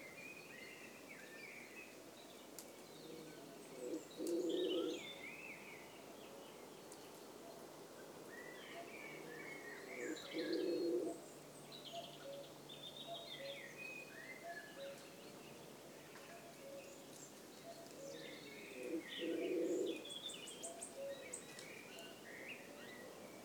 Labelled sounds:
Common Wood Pigeon (Columba palumbus)
- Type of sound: song